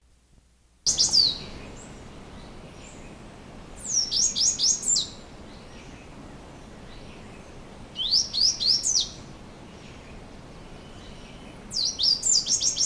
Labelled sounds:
Dusky-headed Brushfinch (Atlapetes fuscoolivaceus)
- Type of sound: song
- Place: PNN Cueva de los Guácharos, Acevedo, Huila, Colombia
- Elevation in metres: 1810
- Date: 2001-11-01